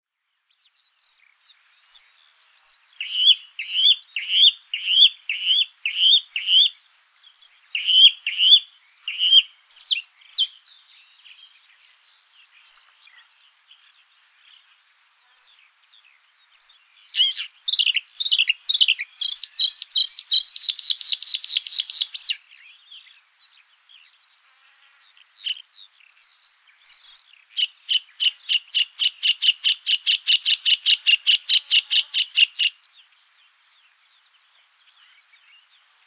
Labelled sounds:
Bluethroat (Luscinia svecica)
- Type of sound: call, song
- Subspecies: pallidogularis
- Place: Nura valley, Aqmola province, Kazakhstan
- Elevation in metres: 320
- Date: 2013-05-13 08:30